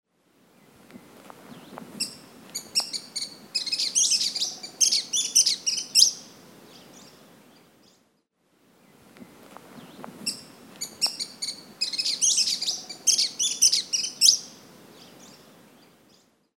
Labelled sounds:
Baird's Flycatcher (Myiodynastes bairdii)
- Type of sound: song
- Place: Reserva Natural La Ceiba (Zapotillo - Loja) Malvas, Ecuador
- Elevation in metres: 260
- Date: 2015-02-20 07:00
- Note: I repeat the same record two times. Malvas - Sampling Point 1